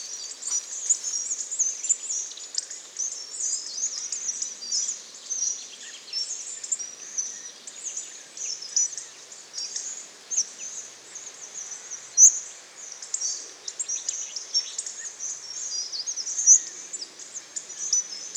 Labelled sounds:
Hawfinch (Coccothraustes coccothraustes)
- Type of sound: call, song
- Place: Forêt Domaniale des Trois Pignons (near Arbonne-la-Forêt), Seine-et-Marne, Île-de-France, France
- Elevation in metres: 70
- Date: 2020-02-22 07:30